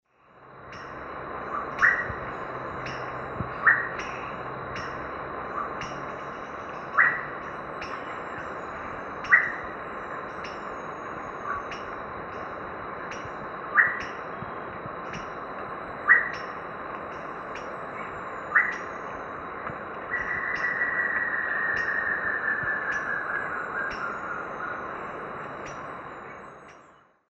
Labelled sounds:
Short-tailed Antthrush (Chamaeza campanisona)
- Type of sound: alarm call, call
- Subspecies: punctigula
- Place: Napo: 3 km NW Guagua Sumaco, Ecuador
- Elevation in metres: 1260
- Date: 2002-02-18